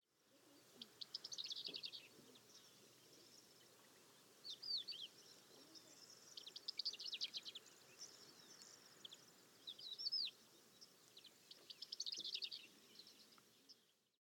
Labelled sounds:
Greater Short-toed Lark (Calandrella brachydactyla)
- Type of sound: song
- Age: adult
- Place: Tudela (near Arguedas), Navarre, Navarre, Spain
- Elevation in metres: 300
- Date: 2022-04-17 10:00